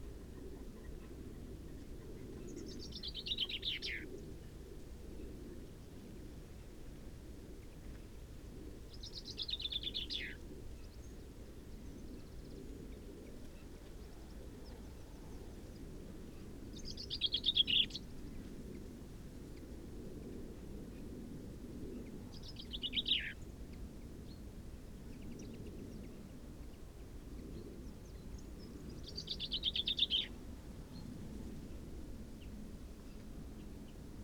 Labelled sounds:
Common Chaffinch (Fringilla coelebs)
- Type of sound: song
- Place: Ryedale District (near Helperthorpe), North Yorkshire, England, United Kingdom
- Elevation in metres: 80
- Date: 2015-09-23 07:34